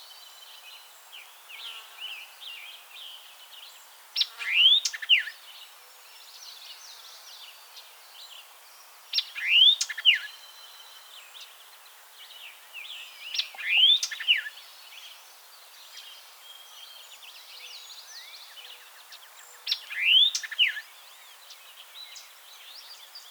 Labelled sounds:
White-eyed Vireo (Vireo griseus)
- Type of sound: song